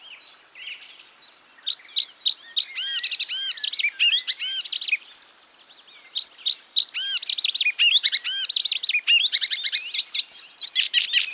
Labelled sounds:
Icterine Warbler (Hippolais icterina)
- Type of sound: song